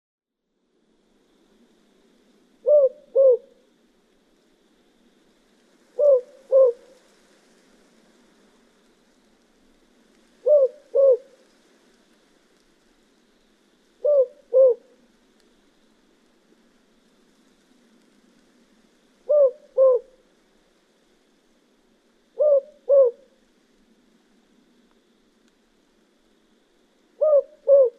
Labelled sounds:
Australian Boobook (Ninox boobook)
- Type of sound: song
- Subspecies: boobook
- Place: Deniliquin area, New South Wales, Australia
- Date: 2023-10-16 20:00